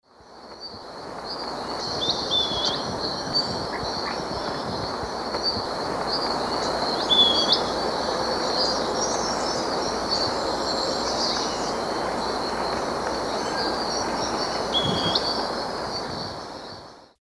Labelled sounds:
Loja Tyrannulet (Zimmerius flavidifrons)
- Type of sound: dawn song
- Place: Piura: 3 km N of Ayabaca, Peru
- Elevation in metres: 2400